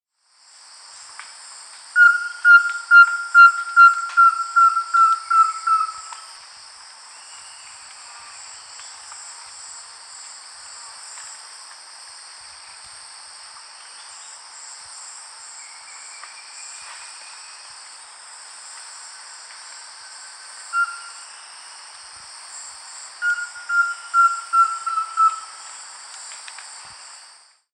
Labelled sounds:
Rusty-belted Tapaculo (Liosceles thoracicus)
- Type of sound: song
- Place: La Selva lodge, Napo, Ecuador
- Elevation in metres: 200
- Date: 1992-12-23 10:30
- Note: ID certainty 100%. (Archiv. tape 22 side B track 40 seq. A)